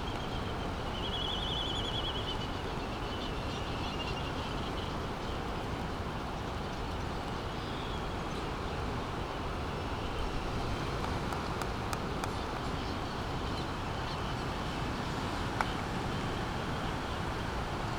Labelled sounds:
Laysan Albatross (Phoebastria immutabilis)
- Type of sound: display